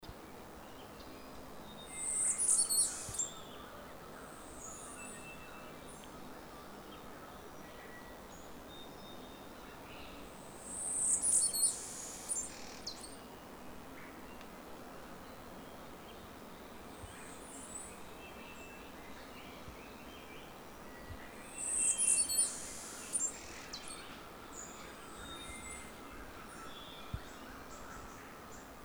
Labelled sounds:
Slaty Finch (Haplospiza rustica)
- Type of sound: song
- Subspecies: uniformis
- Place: Sendero Los Quetzales, Chiriqui Province, Panama
- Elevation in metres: 2400
- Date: 2015-03-25 08:30